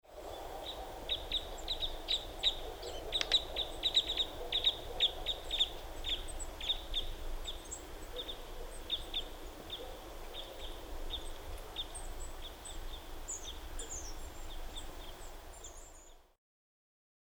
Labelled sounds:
Red Crossbill (Loxia curvirostra)
- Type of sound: flight call
- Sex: female, male
- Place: Gmina Lipowiec Kościelny, mławski, mazowieckie, Poland
- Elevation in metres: 170
- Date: 2017-01-30 11:00
- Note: Paired adult birds. In coniferous forest - larch and pine